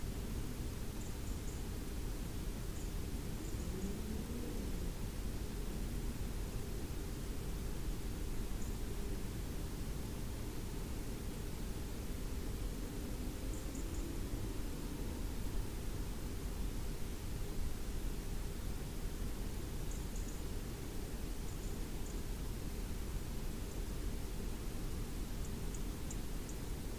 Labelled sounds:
European Robin (Erithacus rubecula)
- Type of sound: nocturnal flight call
- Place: Roosendaal, Roosendaal, Noord-Brabant, Netherlands
- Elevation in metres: 10
- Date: 2020-10-04 01:46
- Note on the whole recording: Vogeltrek. De opname is niet aangepast